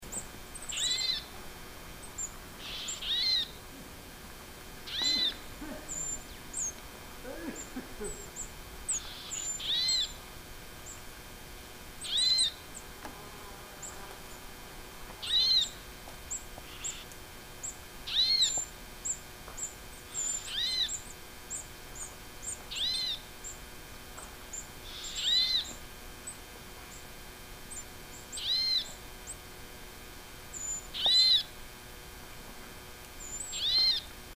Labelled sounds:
Chestnut-vented Nuthatch (Sitta nagaensis)
- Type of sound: call
- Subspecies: nagaensis
- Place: Mount Victoria, Myanmar
- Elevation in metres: 2400
- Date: 2011-01-15 10:05